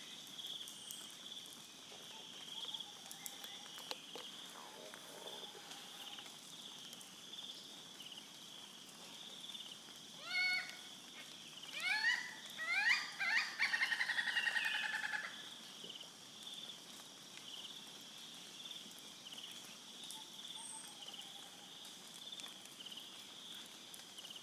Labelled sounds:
Malabar Pied Hornbill (Anthracoceros coronatus)
- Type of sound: call